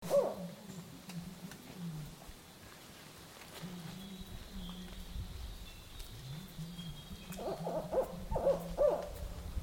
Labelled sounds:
Fulvous Owl (Strix fulvescens)
- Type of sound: song
- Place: Departamento de La Paz, Honduras
- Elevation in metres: 1900
- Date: 2018-05-26 09:00